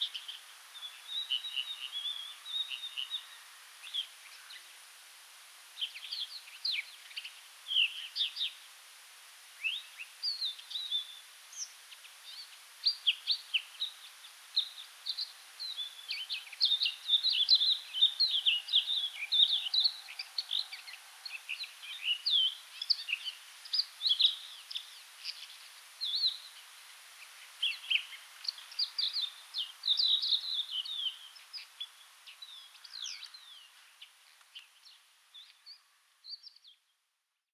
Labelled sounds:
Crested Lark (Galerida cristata)